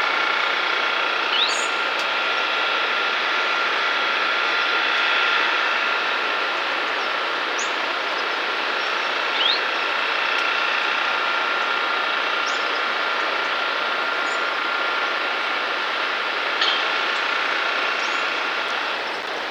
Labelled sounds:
Common Rosefinch (Carpodacus erythrinus)
- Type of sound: call